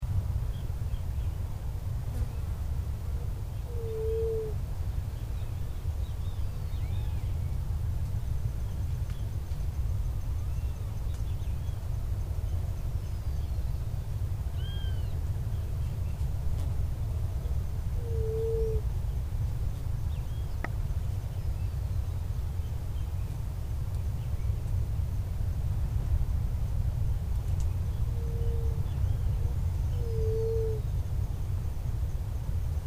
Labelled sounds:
White-tipped Dove (Leptotila verreauxi)
- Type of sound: call
- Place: Araruama, Rio de Janeiro, Brazil
- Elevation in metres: 10
- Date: 2013-09-17 08:35